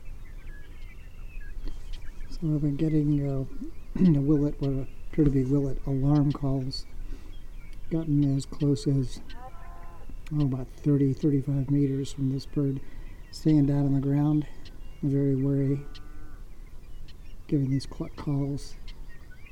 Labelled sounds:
Willet (Tringa semipalmata)